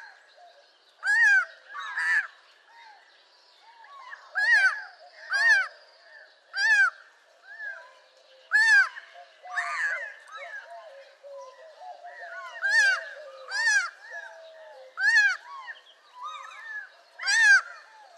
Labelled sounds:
Sinaloa Crow (Corvus sinaloae)
- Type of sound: call